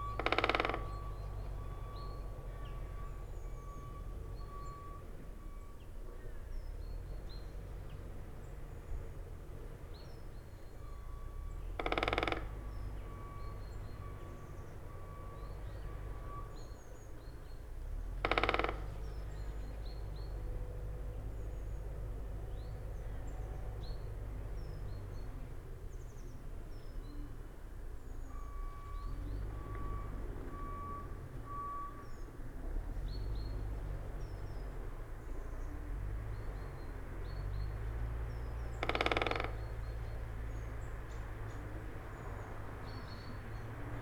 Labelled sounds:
Great Spotted Woodpecker (Dendrocopos major)
- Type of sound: drumming